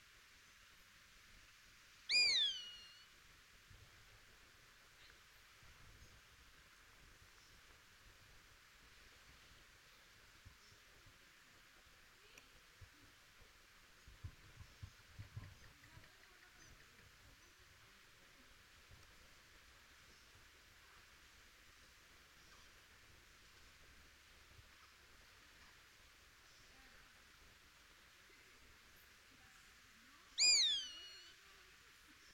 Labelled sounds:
Grey Hawk (Buteo plagiatus)
- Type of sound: call